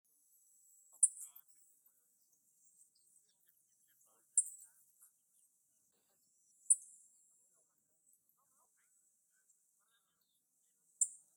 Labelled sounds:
Yellow-browed Bunting (Emberiza chrysophrys)
- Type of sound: call
- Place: Vlieland, net West van het dorp., Netherlands
- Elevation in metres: 0
- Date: 2023-10-27 12:30